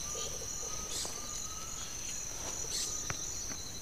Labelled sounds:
Red-legged Honeycreeper (Cyanerpes cyaneus)
- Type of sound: call
- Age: adult
- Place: Fazenda São Miguel, Itajá, Goiás, Brazil
- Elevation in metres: 550
- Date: 2024-01-20 6:15
- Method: in the hand